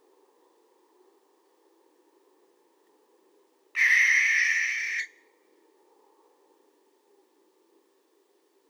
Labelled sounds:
Western Barn Owl (Tyto alba)
- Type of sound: nocturnal flight call
- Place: Kerlouan, France
- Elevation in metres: 10
- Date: 2024-04-21 01:00